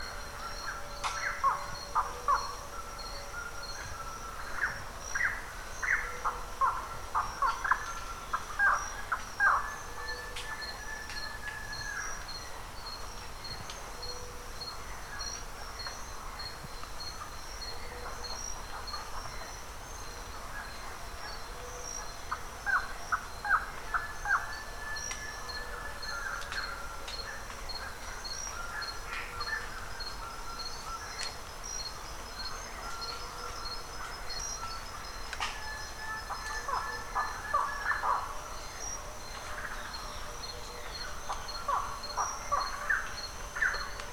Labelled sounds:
Manu Antbird (Cercomacra manu)
- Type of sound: song
- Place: Rio Cristalino Jungle Lodge, Mato Grosso, Brazil
- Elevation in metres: 200
- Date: 2005-07-25 09:00
- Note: ID certainty 100%. (Archiv. tape 375 side A track 29 seq. A)